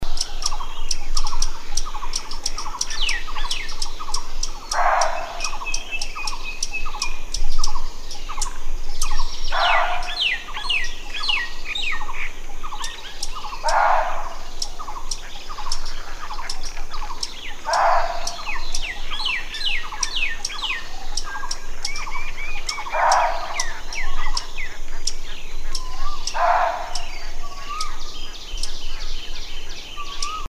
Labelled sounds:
Plain Flowerpecker (Dicaeum minullum)
- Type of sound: call
- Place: Nameri National Park, Assam, India
- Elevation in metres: 100
- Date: 2011-04-24 07:30